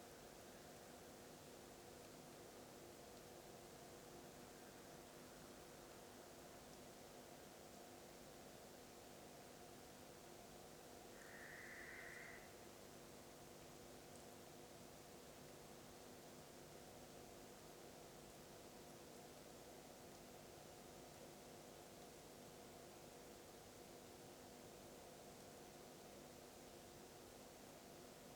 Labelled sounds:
Western Barn Owl (Tyto alba)
- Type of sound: nocturnal flight call